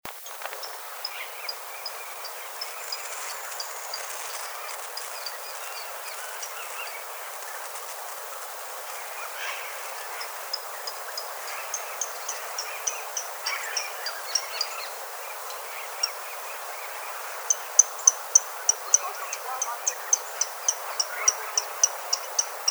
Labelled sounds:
Streak-fronted Thornbird (Phacellodomus striaticeps)
- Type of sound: call, song
- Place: Tunal road, Santa Cruz, Bolivia
- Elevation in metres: 1700
- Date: 2007-07-05 16:30
- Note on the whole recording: Vocalizations of a pair, natural and after playback (after 0:57), not seen, in arid thorn forest within 4m of the ground